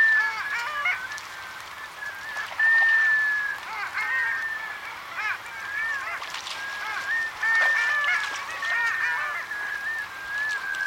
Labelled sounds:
Black Scoter (Melanitta americana)
- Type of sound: display calls of males